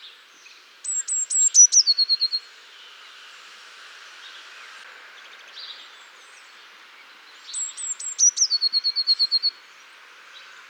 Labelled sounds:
Eurasian Blue Tit (Cyanistes caeruleus)
- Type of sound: song